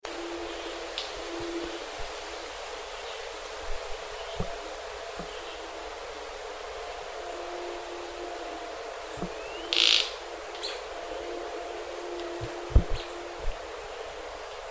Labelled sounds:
White-bearded Manakin (Manacus manacus)
- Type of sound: male lek and female calls
- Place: Porto Ferreira, São Paulo, Brazil
- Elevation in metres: 600
- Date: 2010-11-11 09:30